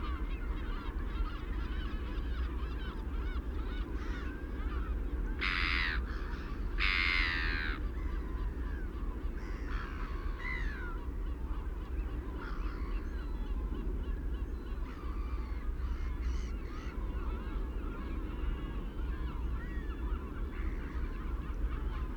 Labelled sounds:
Black-headed Gull (Chroicocephalus ridibundus)